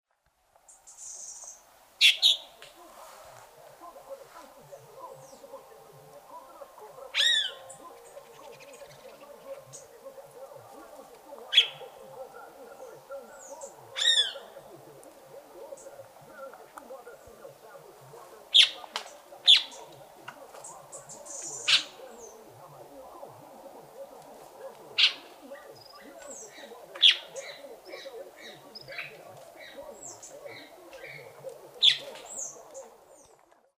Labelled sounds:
Variable Oriole (Icterus pyrrhopterus)
- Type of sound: call, song
- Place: Piranhas, Goiás, Brazil
- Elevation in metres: 440
- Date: 2015-06-03 18:00